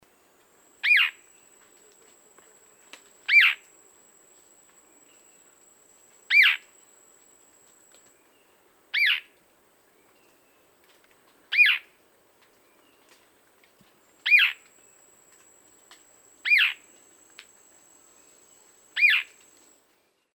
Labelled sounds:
White-browed Antbird (Myrmoborus leucophrys)
- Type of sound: call
- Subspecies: leucophrys
- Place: Cristalino Jungle Lodge, MT, Brazil
- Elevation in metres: 250
- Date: 2003-11-28 10:23
- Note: Terra firme forest. Male in tangled vines on rocks at foot of serra